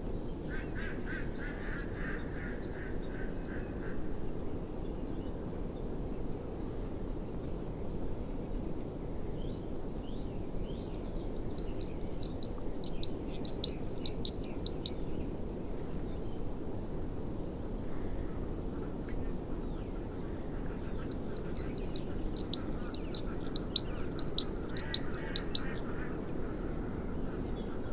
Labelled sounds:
Great Tit (Parus major)
- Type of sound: song